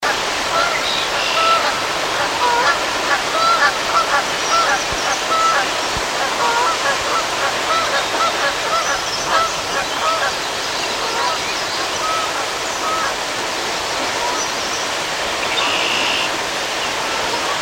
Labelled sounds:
Canada Goose (Branta canadensis)
- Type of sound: flight call
- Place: Ten Mile River Scout Reservation, Narrowsburg, Tusten, New York, United States
- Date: 2014-05-19 05:30
- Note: Flyover; at least two birds